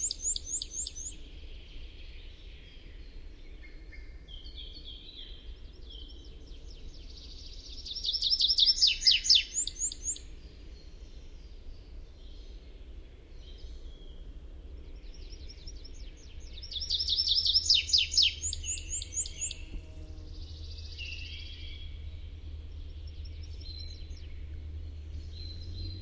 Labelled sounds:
Tree Pipit (Anthus trivialis)
- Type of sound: song